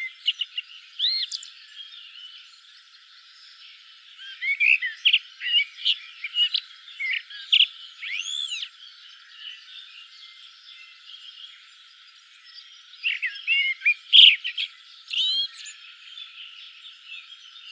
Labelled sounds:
Common Blackbird (Turdus merula)
- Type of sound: song